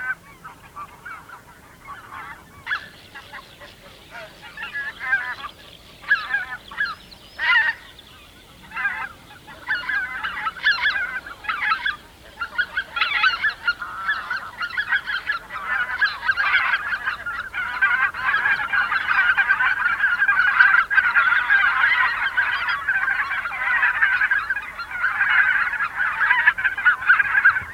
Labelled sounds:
Greater White-fronted Goose (Anser albifrons)
- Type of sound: call